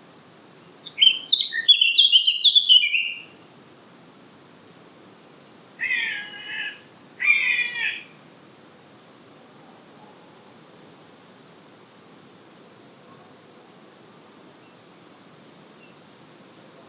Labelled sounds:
Common Buzzard (Buteo buteo)
- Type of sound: begging call